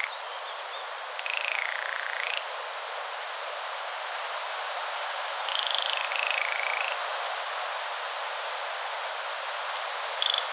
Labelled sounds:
Baillon's Crake (Zapornia pusilla)
- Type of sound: song